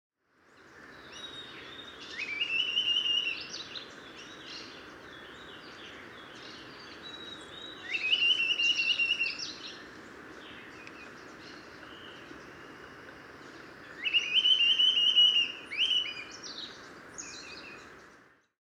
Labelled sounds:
Bright-rumped Attila (Attila spadiceus)
- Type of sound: call
- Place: Metropolitan Park, Panama city, Panama
- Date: 2015-02-24 8:00